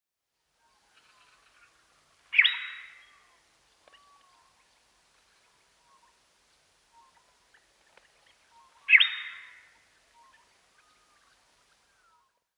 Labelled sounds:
Grey Shrikethrush (Colluricincla harmonica)
- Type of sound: call
- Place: Mount Moffatt, Maranoa Regional, Queensland, Australia
- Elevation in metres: 650
- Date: 2018-08-22 07:00